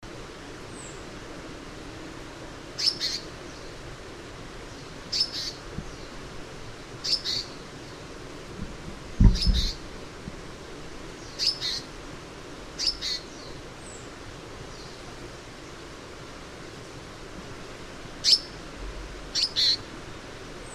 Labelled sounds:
African Paradise Flycatcher (Terpsiphone viridis)
- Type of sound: call
- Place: Naro Moru River Lodge, Kieni East, Nyeri County, Kenya
- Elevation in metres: 1900
- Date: 2022-11-17 16:00